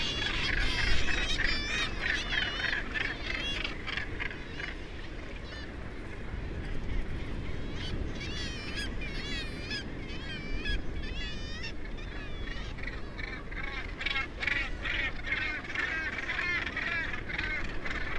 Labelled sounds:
Northern Gannet (Morus bassanus)
- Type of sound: call, flight call
- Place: Bempton, East Riding of Yorkshire, England, United Kingdom
- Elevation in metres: 50
- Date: 2016-04-10 07:41